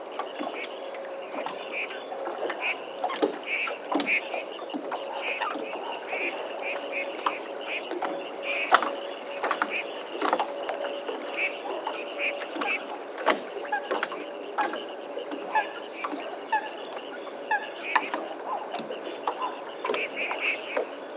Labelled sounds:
Red-crested Pochard (Netta rufina)
- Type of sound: call
- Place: Lüscherz, Erlach, Bern, Switzerland
- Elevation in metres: 440
- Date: 2021-01-20 10:30